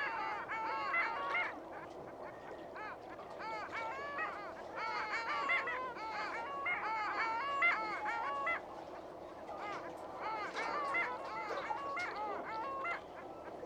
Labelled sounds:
Long-tailed Duck (Clangula hyemalis)
- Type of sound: song